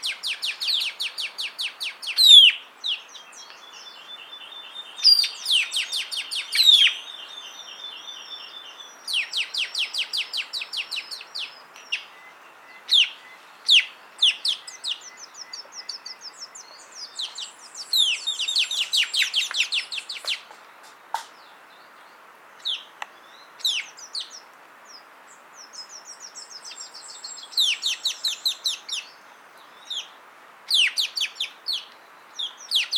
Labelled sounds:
White-capped Tanager (Sericossypha albocristata)
- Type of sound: call